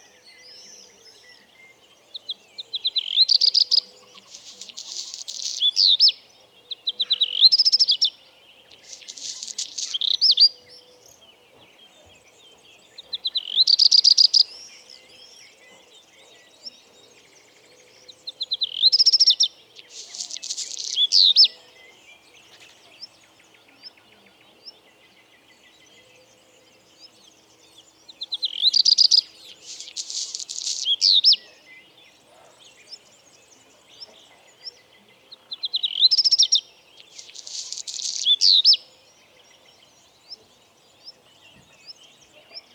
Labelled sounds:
Black Redstart (Phoenicurus ochruros)
- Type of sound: song